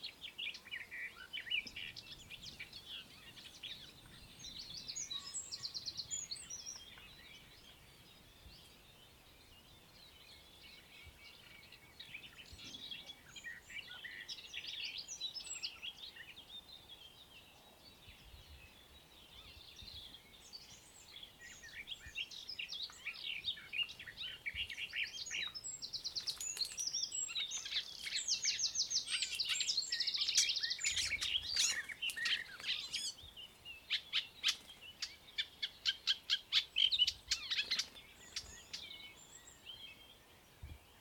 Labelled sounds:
Marsh Warbler (Acrocephalus palustris)
- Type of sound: song